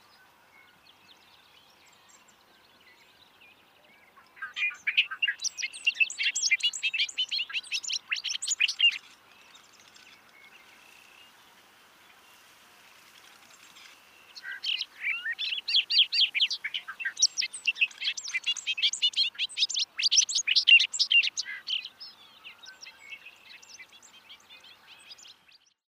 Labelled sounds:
Bobolink (Dolichonyx oryzivorus)
- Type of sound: song